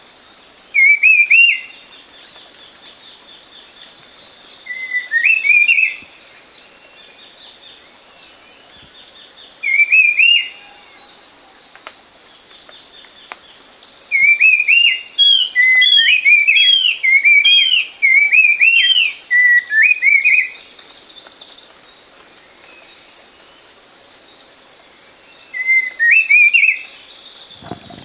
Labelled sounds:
Sulawesi Babbler (Pellorneum celebense)
- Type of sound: song